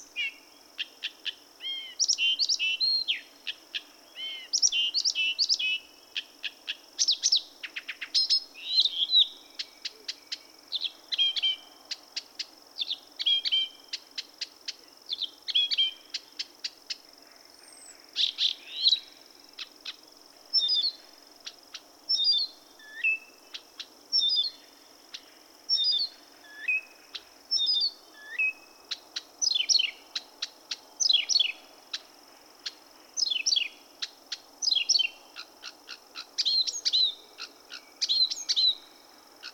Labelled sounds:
Blyth's Reed Warbler (Acrocephalus dumetorum)